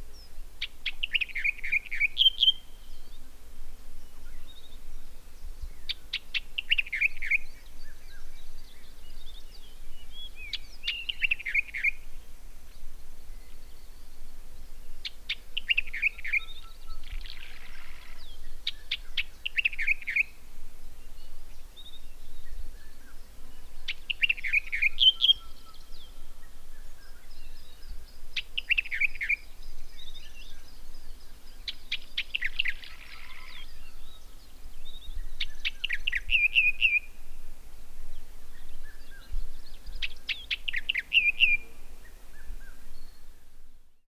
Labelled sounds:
African Yellow Warbler (Iduna natalensis)
- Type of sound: song